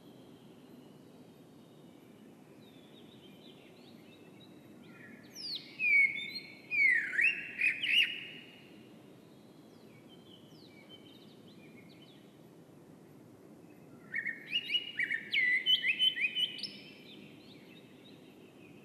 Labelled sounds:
Chinese Blackbird (Turdus mandarinus)